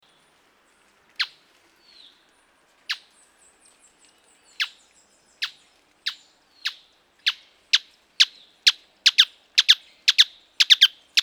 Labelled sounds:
Ash-colored Tapaculo (Myornis senilis)
- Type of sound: song
- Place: Guacamayos Ridge, Napo, Ecuador
- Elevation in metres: 2200
- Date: 2013-02-11 07:30
- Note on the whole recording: song from a bird in response to playback. While singing the bird was perched about 2m off the ground at the edge of a large bamboo patch in subtropical forest